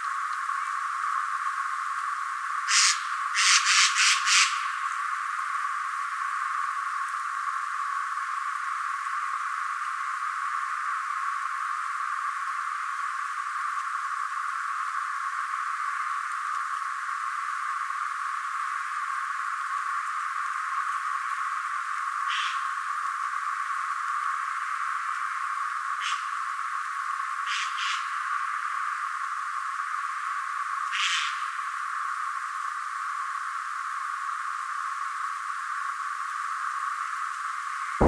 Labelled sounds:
Eurasian Jay (Garrulus glandarius)
- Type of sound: call